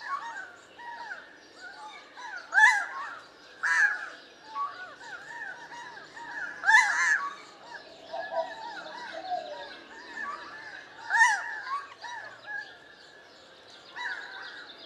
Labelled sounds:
Sinaloa Crow (Corvus sinaloae)
- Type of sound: call